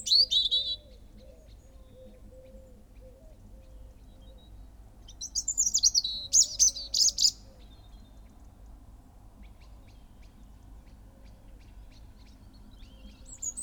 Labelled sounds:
European Robin (Erithacus rubecula)
- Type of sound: song